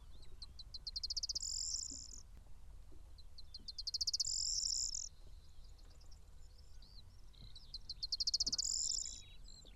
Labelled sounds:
Corn Bunting (Emberiza calandra)
- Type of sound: song
- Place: Carolles, Manche, Normandie, France
- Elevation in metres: 60
- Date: 2021-05-02 12:00